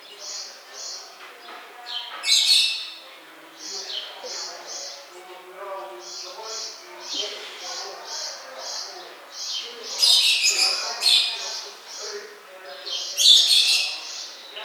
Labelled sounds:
Rosy-faced Lovebird (Agapornis roseicollis)
- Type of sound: call
- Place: parque del alamillo, sevilla, andalucía, Spain
- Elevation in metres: 10
- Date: 2018-05-08 10:00